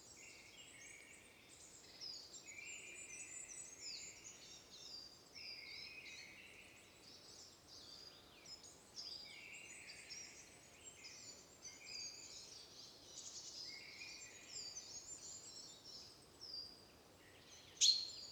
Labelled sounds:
Common Chaffinch (Fringilla coelebs)
- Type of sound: call